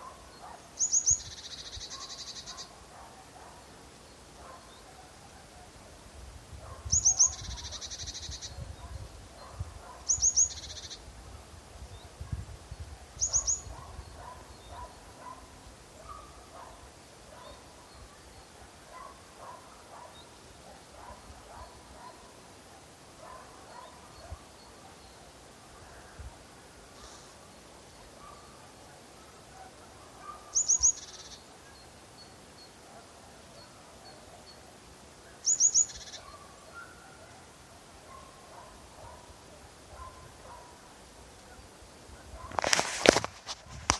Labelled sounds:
Eurasian Blue Tit (Cyanistes caeruleus)
- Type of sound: alarm call